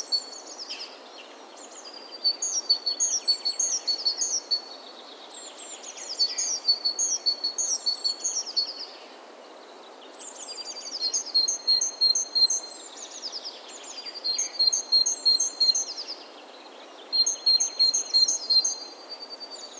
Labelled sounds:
Great Tit (Parus major)
- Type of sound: song